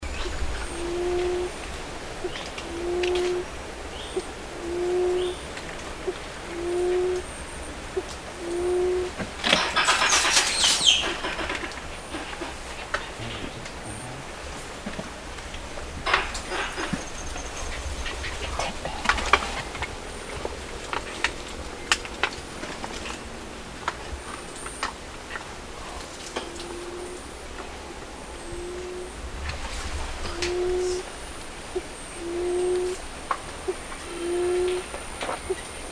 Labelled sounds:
Common Emerald Dove (Chalcophaps indica)
- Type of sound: song
- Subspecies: indica
- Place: Thailand Bo Nok bird blind, Phetchaburi, Thailand
- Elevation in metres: 100
- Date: 2012-01-23